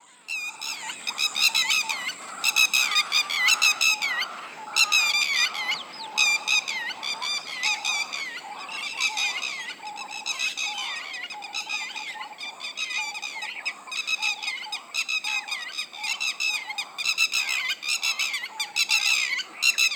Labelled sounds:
Red-wattled Lapwing (Vanellus indicus)
- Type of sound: call
- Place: Tangalle, Hambantota, Southern Province, Sri Lanka
- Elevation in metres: 0
- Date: 2015-01-23 07:30
- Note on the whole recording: 3 birds flying over territory